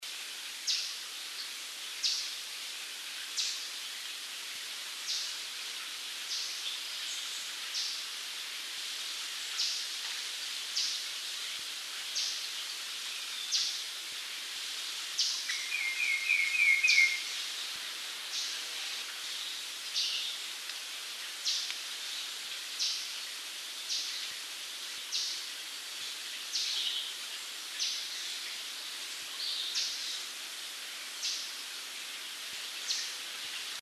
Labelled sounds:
Green Honeycreeper (Chlorophanes spiza)
- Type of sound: call
- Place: Ribeirão Ronca Água, Estação Veracel, Santa Cruz Cabrália, Bahia, Brazil
- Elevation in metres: 85
- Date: 2004-02-07 14:42
- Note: DCB 468-11b